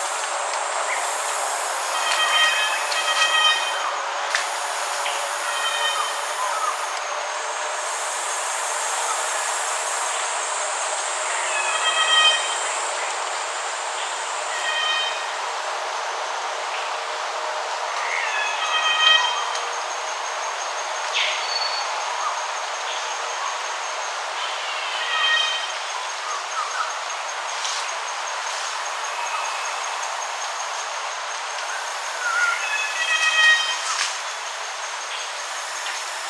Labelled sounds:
Spangled Drongo (Dicrurus bracteatus)
- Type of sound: song